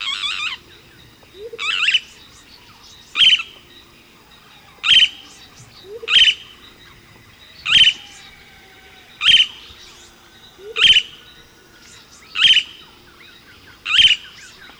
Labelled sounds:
Boat-billed Flycatcher (Megarynchus pitangua)
- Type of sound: dawn song